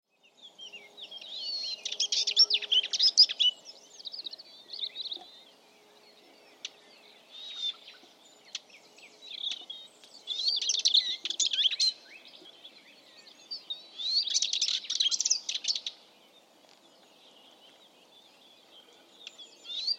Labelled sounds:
Western Subalpine Warbler (Curruca iberiae)
- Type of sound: song
- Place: As Olgas, Vilarello, Vilardevós, Galicia, Spain
- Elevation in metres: 600
- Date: 2022-05-14 10:00